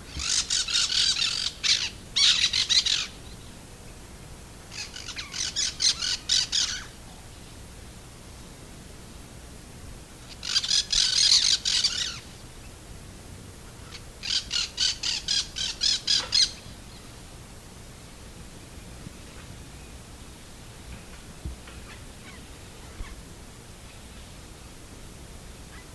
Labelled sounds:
Brown-throated Parakeet (Eupsittula pertinax)